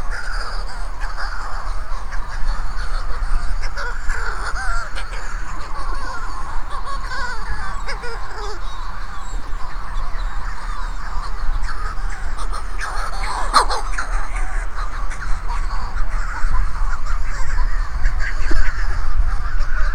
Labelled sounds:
Manx Shearwater (Puffinus puffinus)